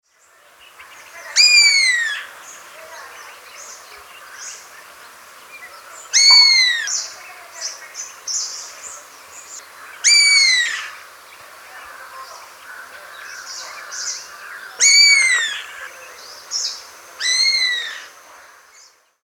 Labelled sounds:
Indian Pitta (Pitta brachyura)
- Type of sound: call
- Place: India Nagarhole National Park, Karnataka, India
- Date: 2002-12-22